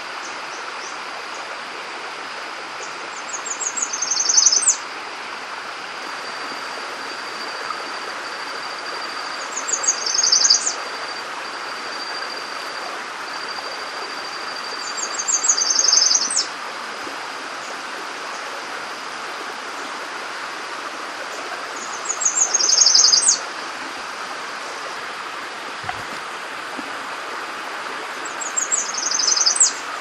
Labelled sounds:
Tropical Parula (Setophaga pitiayumi)
- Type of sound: song